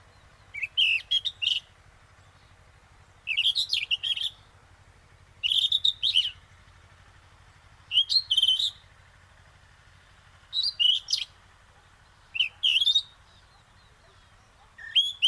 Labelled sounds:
Rufous-tailed Scrub Robin (Cercotrichas galactotes)